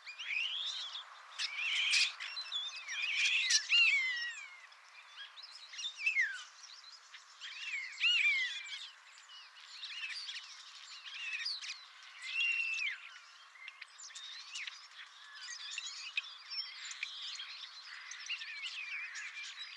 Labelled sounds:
Common Starling (Sturnus vulgaris)